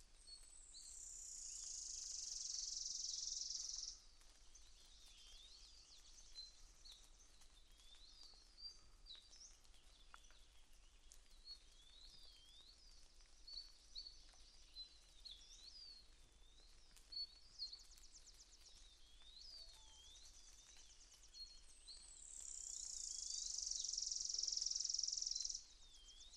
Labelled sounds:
Buff-barred Warbler (Phylloscopus pulcher)
- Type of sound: song